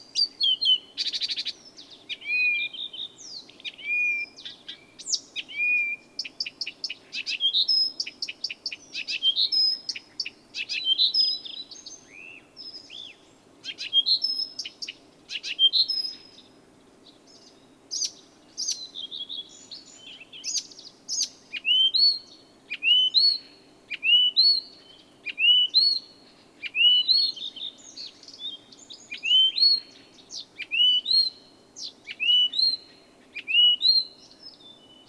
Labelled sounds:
Blyth's Reed Warbler (Acrocephalus dumetorum)